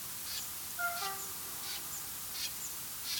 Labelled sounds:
Common Snipe (Gallinago gallinago)
- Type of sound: flight call
- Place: Arrondissement de Villefranche-sur-Saône (near Arnas), Rhône, Auvergne-Rhône-Alpes, France
- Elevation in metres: 190
- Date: 2021-08-10 06:30